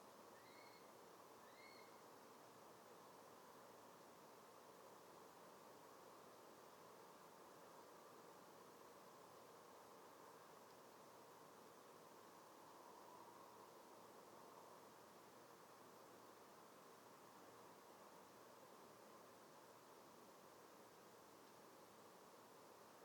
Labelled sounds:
Little Grebe (Tachybaptus ruficollis)
- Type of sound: nocturnal flight call
- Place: Ireland (near Cork), Cork City, County Cork, Ireland
- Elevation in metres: 10
- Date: 2020-05-13 01:30